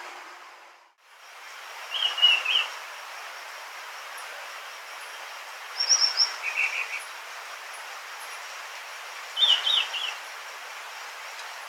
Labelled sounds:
African Grey Flycatcher (Melaenornis microrhynchus)
- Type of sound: song